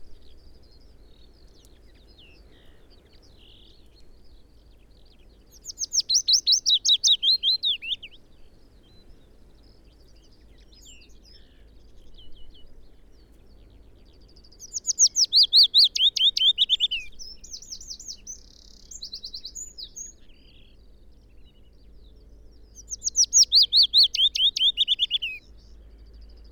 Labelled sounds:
Willow Warbler (Phylloscopus trochilus)
- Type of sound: song